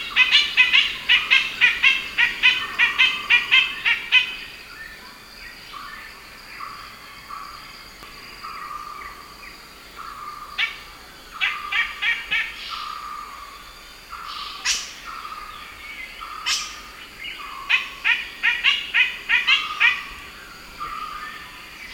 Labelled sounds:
White-throated Bulbul (Alophoixus flaveolus)